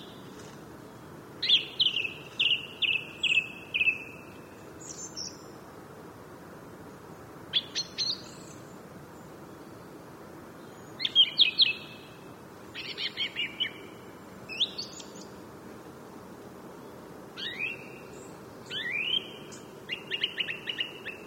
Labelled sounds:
Song Thrush (Turdus philomelos)
- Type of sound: song